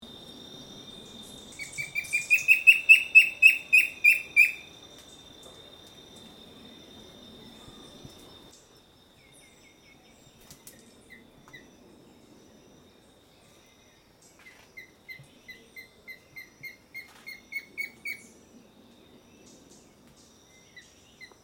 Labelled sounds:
Cocoa Woodcreeper (Xiphorhynchus susurrans)
- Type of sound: song
- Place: Jardin Botanico, Universidad Tecnologica de Pereira, Risaralda., Colombia
- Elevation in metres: 1500
- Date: 2018-06-22 16:30